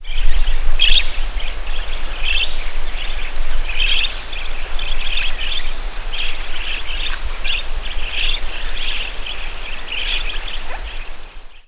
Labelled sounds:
Budgerigar (Melopsittacus undulatus)
- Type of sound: call
- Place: Bourke, Bourke Shire Council, New South Wales, Australia
- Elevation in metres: 110
- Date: 2013-01-06 07:00